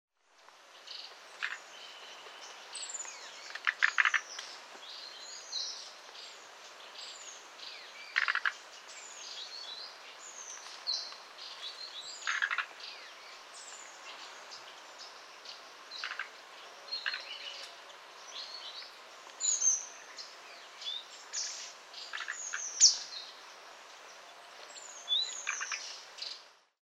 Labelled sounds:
White-browed Bush Robin (Tarsiger indicus)
- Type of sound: call
- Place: Eagle Nest, Bompu camp area, Arrunachal Pradesh, India
- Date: 2018-03-31 15:00